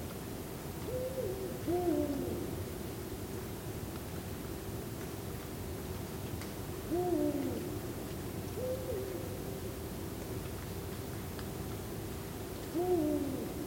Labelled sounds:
Eurasian Eagle-Owl (Bubo bubo)
- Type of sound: song